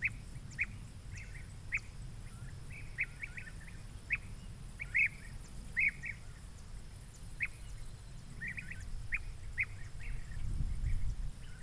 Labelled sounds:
European Bee-eater (Merops apiaster)